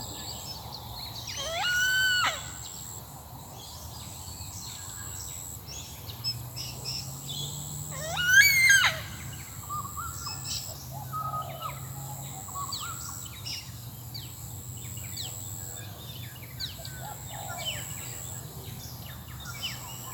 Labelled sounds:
Yellow-tailed Black Cockatoo (Zanda funerea)
- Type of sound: call
- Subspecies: funerea
- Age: adult
- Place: Aspley, Brisbane City, Queensland, Australia
- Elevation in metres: 30
- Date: 2020-12-06 06:01
- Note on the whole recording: contact call from one of a foraging pair